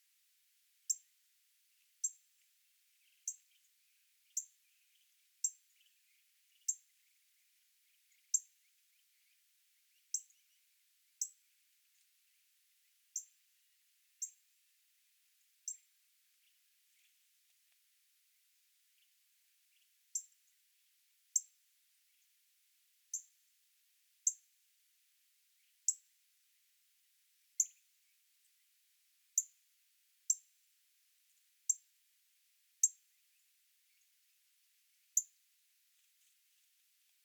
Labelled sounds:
Northern Cardinal (Cardinalis cardinalis)
- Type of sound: call